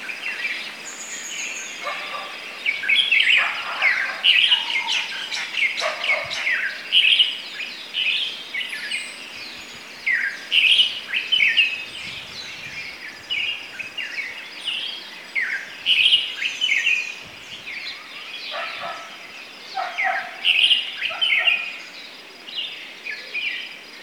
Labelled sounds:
Red-whiskered Bulbul (Pycnonotus jocosus)